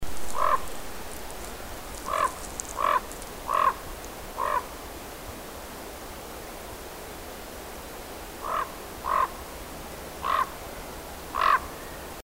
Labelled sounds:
Northern Raven (Corvus corax)
- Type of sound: call
- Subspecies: principalis
- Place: New Found Gap, North Carolina, United States
- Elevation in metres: 1900
- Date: 2011-01-12
- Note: A lone bird circling over the parking area and off into the distance